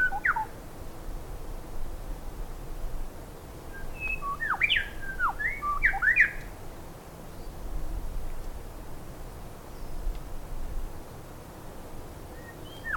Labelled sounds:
Whiskered Wren (Pheugopedius mystacalis)